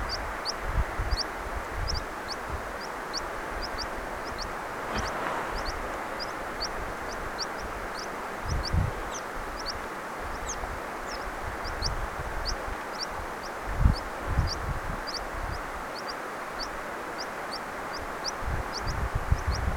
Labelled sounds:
Buff-bellied Pipit (Anthus rubescens)